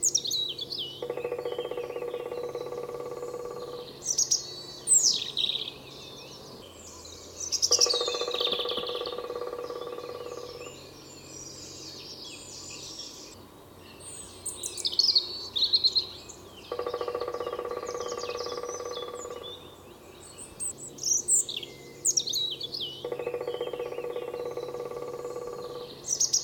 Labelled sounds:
Black Woodpecker (Dryocopus martius)
- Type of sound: drumming
- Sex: male
- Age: adult
- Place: Bouère, Mayenne, Pays de la Loire, France
- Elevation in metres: 70
- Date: 2021-03-30 10:00